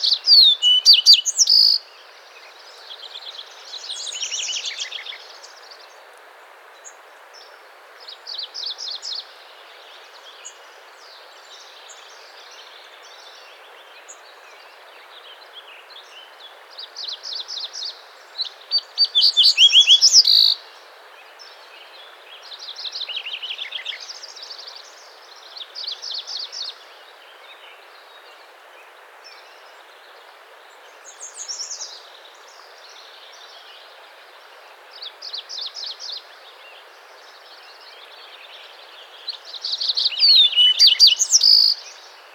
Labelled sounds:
Slate-colored Fox Sparrow (Passerella schistacea)
- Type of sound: song